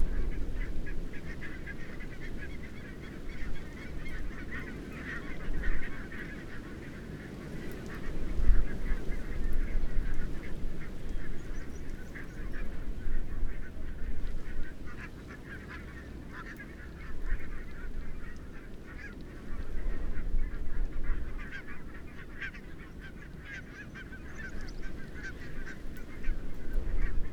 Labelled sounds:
Barnacle Goose (Branta leucopsis)